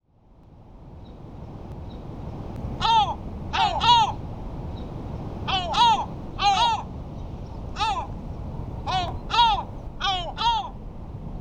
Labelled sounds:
Yellow-legged Gull (Larus michahellis)
- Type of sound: call
- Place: Corigliano-Rossano (near Centrale Enel), Provincia di Cosenza, Calabria, Italy
- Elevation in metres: 0
- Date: 2024-03-10 10:22